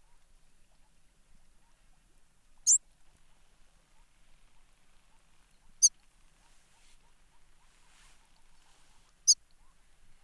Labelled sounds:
White-winged Diuca Finch (Diuca speculifera)
- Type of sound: call